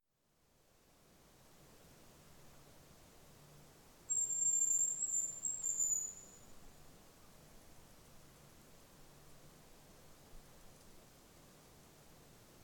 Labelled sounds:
Hazel Grouse (Tetrastes bonasia)
- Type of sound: song
- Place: Överrödå, Umeå, Västerbottens län, Sweden
- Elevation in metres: 280
- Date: 2020-02-26 08:00